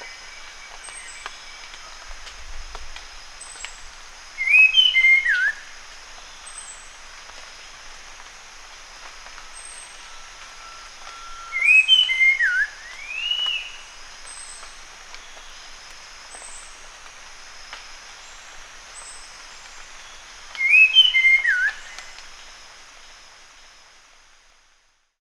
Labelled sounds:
White-necked Babbler (Stachyris leucotis)
- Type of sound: song